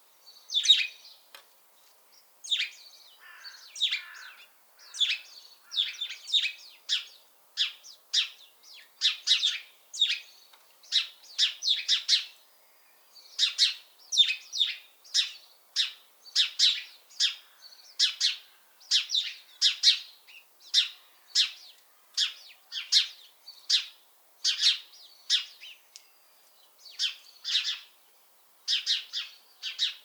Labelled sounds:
House Sparrow (Passer domesticus)
- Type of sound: song